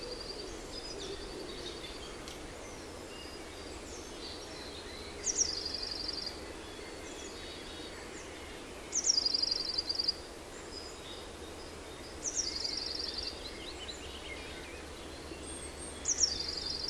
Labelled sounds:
Common Wood Pigeon (Columba palumbus)
- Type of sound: song